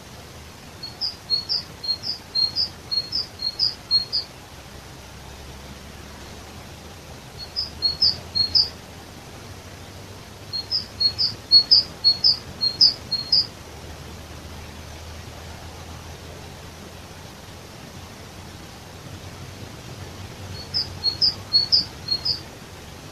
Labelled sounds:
Great Tit (Parus major)
- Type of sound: song